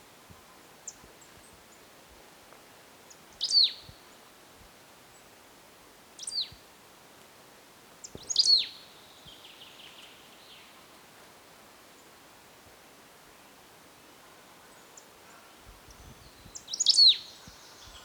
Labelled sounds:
Marsh Tit (Poecile palustris)